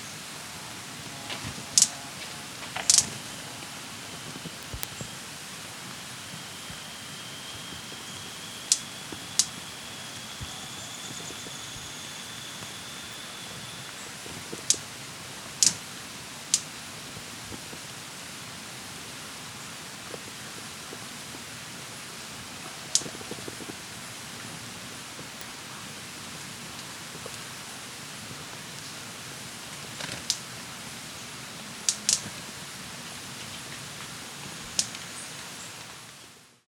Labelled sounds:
Rufous-headed Pygmy Tyrant (Pseudotriccus ruficeps)
- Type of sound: bill/wing snapping